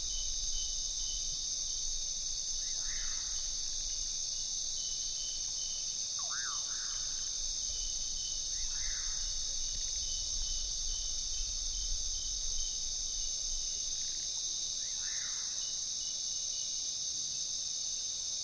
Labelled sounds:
Pauraque (Nyctidromus albicollis)